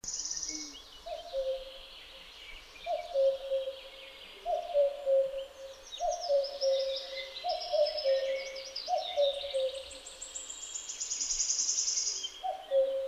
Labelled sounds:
Common Cuckoo (Cuculus canorus)
- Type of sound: song
- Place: Poland
- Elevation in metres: 70
- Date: 2014-06-17 9:22